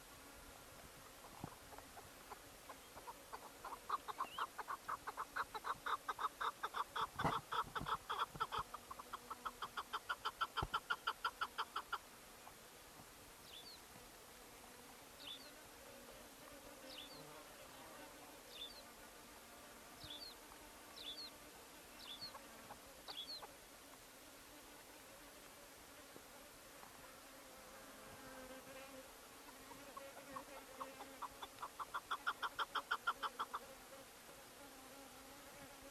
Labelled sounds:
Chukar Partridge (Alectoris chukar)
- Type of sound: call
- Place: North Khorasan Province, Iran
- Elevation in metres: 1400
- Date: 2019-04-24 10:00